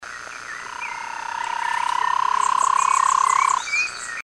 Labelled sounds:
White-breasted Tapaculo (Eleoscytalopus indigoticus)
- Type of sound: song
- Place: Miracatu, Sao Paulo State, Brazil
- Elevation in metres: 40